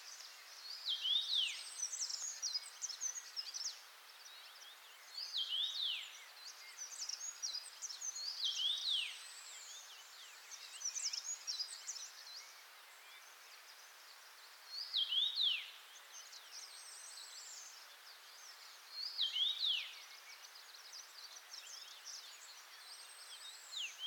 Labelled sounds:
Common Rosefinch (Carpodacus erythrinus)
- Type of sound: song